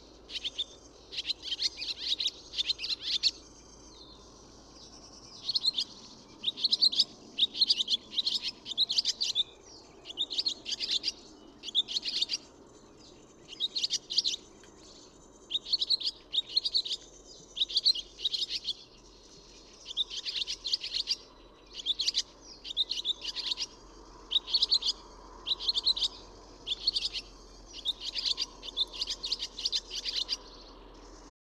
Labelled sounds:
Barn Swallow (Hirundo rustica)
- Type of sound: song